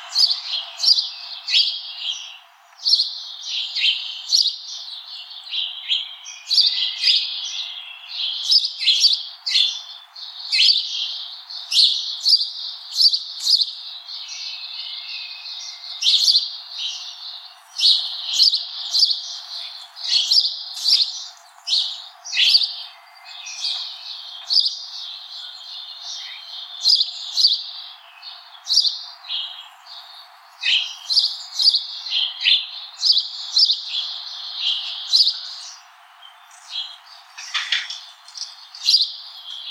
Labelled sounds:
House Sparrow (Passer domesticus)
- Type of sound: call